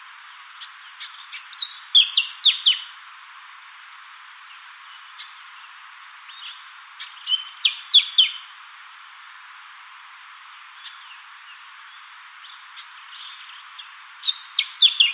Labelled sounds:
Grey Sunbird (Cyanomitra veroxii)
- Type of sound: call
- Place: Port Alfred, Eastern Cape, South Africa
- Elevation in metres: 0
- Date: 2015-04-25 09:16